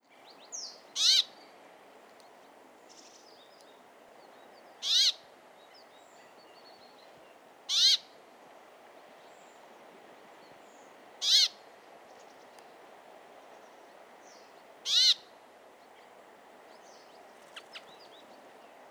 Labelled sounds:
Brambling (Fringilla montifringilla)
- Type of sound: call
- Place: Holmögadd, Västerbottens län, Sweden
- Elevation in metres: 0
- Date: 2018-10-20 10:00